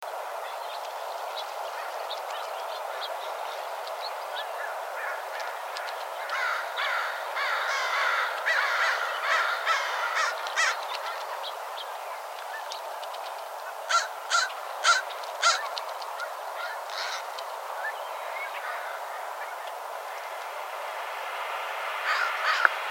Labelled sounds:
American Crow (Corvus brachyrhynchos)
- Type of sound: call
- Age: adult
- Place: Darma Zen Rain Center, Portland, Multnomah County, Oregon, United States
- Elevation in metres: 70
- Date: 2019-01-30 10:39
- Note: Flock of birds bathing in puddles and hanging out in the general area